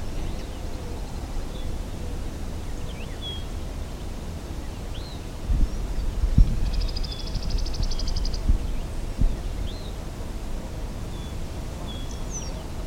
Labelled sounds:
White-eyed Vireo (Vireo griseus)
- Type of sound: song